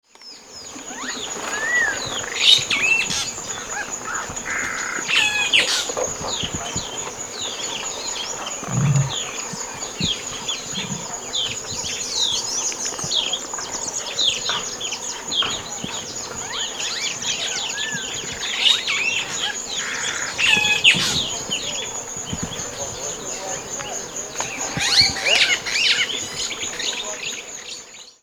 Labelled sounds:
Rüppell's Starling (Lamprotornis purpuroptera)
- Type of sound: call
- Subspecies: purpuroptera
- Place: Gwassi Hills (eastern foothills), Nyanza, Kenya
- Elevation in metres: 1300
- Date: 2017-03-26 09:20